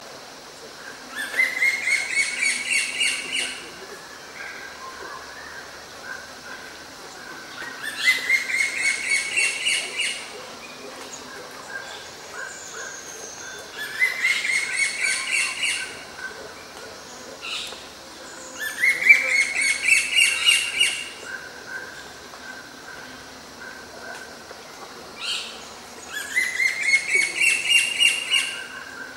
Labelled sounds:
Black-capped Paradise Kingfisher (Tanysiptera nigriceps)
- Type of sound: song
- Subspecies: nigriceps
- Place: Near Kimbe Bay, New Britain, Bismarck Archipelago, Papua New Guinea
- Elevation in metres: 80
- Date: 2008-09-01 09:07